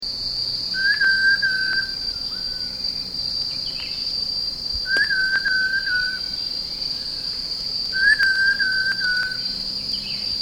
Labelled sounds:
Large Wren-Babbler (Turdinus macrodactylus)
- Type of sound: song
- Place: Ban Bang Thieo, Khao Nor Chuchi, Krabi, Thailand
- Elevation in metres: 80
- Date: 2002-04-11
- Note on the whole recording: Bird foraging in spiny palm in gully along Trail U